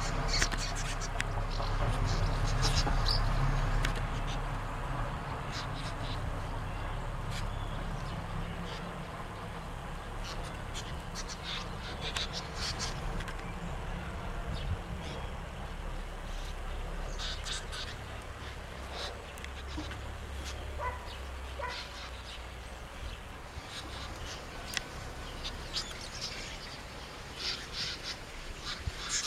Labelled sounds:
Common House Martin (Delichon urbicum)
- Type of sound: call